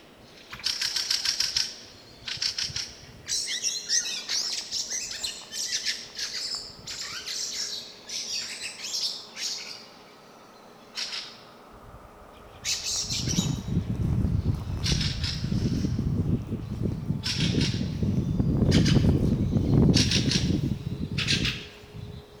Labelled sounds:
Fieldfare (Turdus pilaris)
- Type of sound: song
- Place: Turku, Turku, Varsinais-Suomi, Finland
- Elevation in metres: 20
- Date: 2023-05-23 02:40